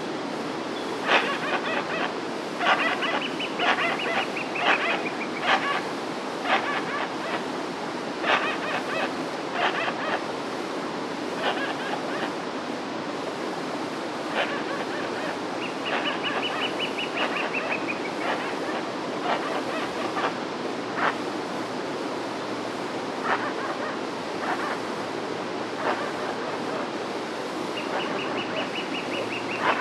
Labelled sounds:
Dusky-legged Guan (Penelope obscura)